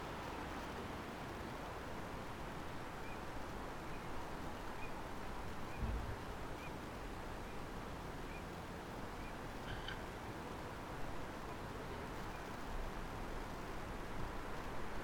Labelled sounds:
Eurasian Teal (Anas crecca)
- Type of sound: nocturnal flight call
- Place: Great Britain (near London), Greater London, England, United Kingdom
- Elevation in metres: 70
- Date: 2021-03-04 18:40